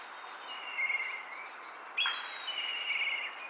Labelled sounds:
Yellow-billed Kite (Milvus aegyptius)
- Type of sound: call, flight call
- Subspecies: parasitus
- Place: Lekki, Lagos, Nigeria
- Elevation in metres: 10
- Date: 2018-02-03 11:00
- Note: flight call given by a bird circling overhead